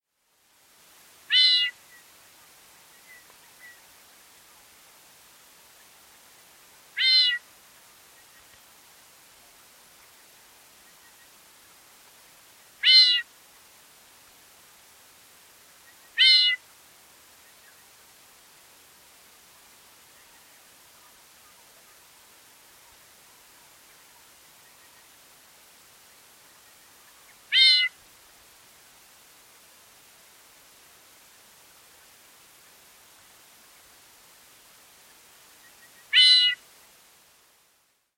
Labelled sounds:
Cape Longclaw (Macronyx capensis)
- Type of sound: call
- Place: Shaw Park (near Bathurst), Western District, Eastern Cape, South Africa
- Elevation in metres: 260
- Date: 2022-05-02 07:58
- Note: Calling from a fence post in grassland